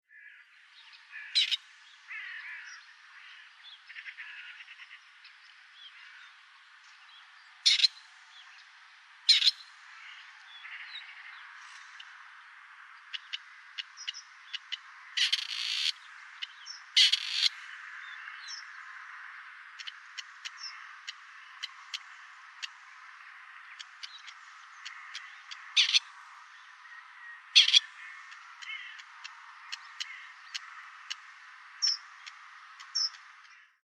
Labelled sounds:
Grey Partridge (Perdix perdix)
- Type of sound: call, song, song and calls
- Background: Ekster)
- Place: Uitkerkse polders, West-Vlaanderen, Belgium
- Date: 2007-09-23 07:40